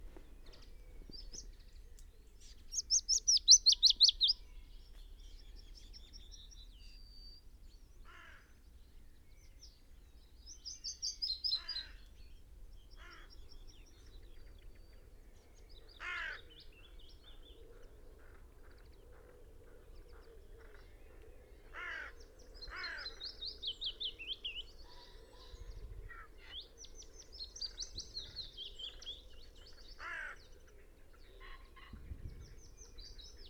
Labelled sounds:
Willow Warbler (Phylloscopus trochilus)
- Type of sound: call, song
- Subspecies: trochilus
- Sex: male
- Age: adult
- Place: Ryedale District, (near West Lutton), North Yorkshire, England, United Kingdom
- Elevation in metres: 100
- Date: 2020-04-11 07:18
- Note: Willow warbler song ... call ... dpa 4060s in parabolic to MixPre3 ... not filtered ... background noise